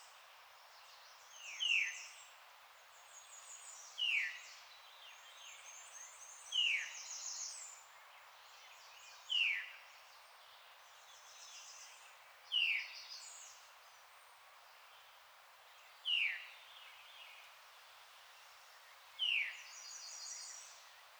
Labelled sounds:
Veery (Catharus fuscescens)
- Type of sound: call